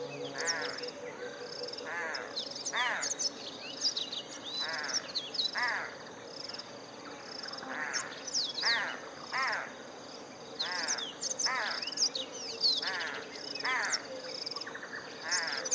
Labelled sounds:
Broad-billed Roller (Eurystomus glaucurus)
- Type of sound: song
- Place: Cheringoma, Sofala, Mozambique
- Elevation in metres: 280
- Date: 2019-12-14 06:30